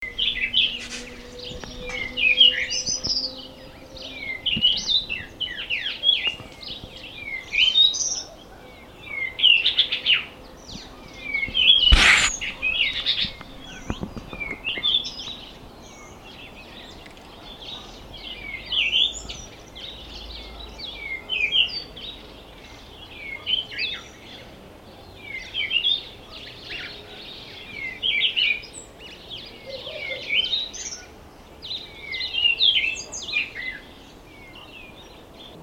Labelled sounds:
Cape Robin-Chat (Cossypha caffra)
- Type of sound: call
- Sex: male
- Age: adult
- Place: Fleurdal, Bloemfontein, Free State, South Africa
- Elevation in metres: 1400
- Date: 2020-07-18 17:00